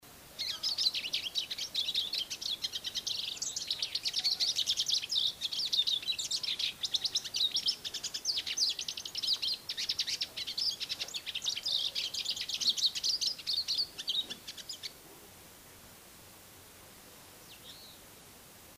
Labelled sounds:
Black-chinned Siskin (Spinus barbatus)
- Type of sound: song
- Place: Olmué, Quinta Región, Chile
- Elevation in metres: 700
- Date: 2012-09-02 10:00